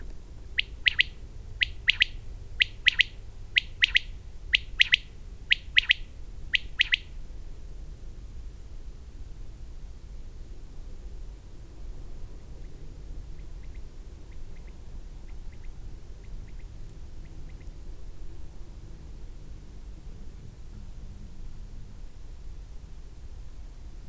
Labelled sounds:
Common Quail (Coturnix coturnix)
- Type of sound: song
- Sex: male
- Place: Ryedale District (near Helperthorpe), North Yorkshire, England, United Kingdom
- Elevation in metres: 80
- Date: 2011-06-03 22:23